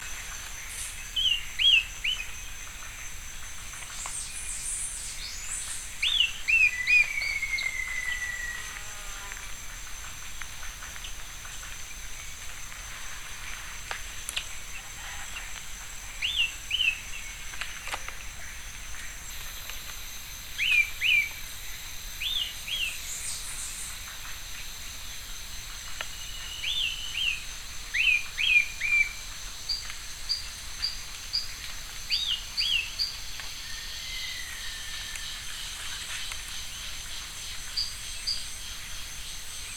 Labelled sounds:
White-flanked Antwren (Myrmotherula axillaris)
- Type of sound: song
- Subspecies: axillaris
- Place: Carajás, Salobo area, Pará, Brazil
- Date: 2005-01-14 11:30
- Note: ID certainty 70%. (Archiv. tape 354 side A track 21 seq. A)